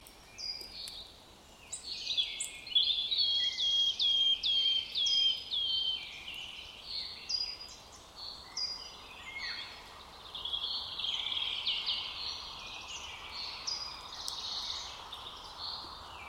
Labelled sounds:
Wood Warbler (Phylloscopus sibilatrix)
- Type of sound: song
- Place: Vouillé, Vienne, Nouvelle-Aquitaine, France
- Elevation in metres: 140
- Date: 2019-05-01 10:30
- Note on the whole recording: Mixed forest, mainly oaks. Piping-song then trill-song